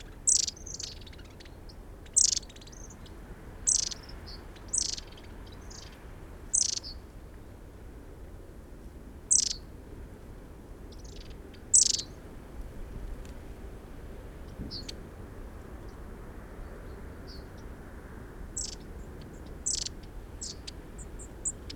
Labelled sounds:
Long-tailed Tit (Aegithalos caudatus)
- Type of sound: call